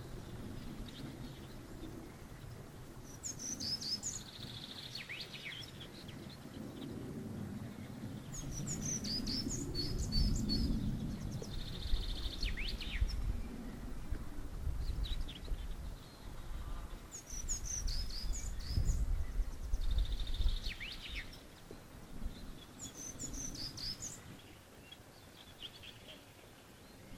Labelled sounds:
Semicollared Flycatcher (Ficedula semitorquata)
- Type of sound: song